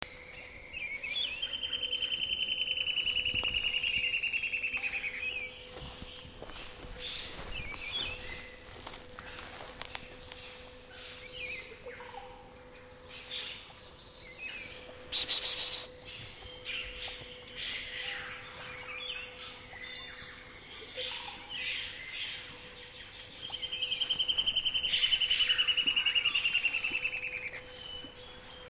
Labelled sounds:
White-browed Antbird (Myrmoborus leucophrys)
- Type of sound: Song
- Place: Explorer's Inn, Tambopata, Peru
- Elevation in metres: 100